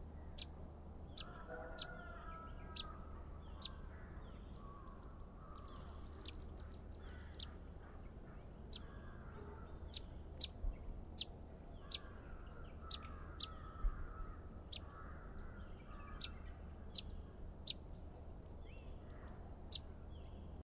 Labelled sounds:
Tickell's Leaf Warbler (Phylloscopus affinis)
- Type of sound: call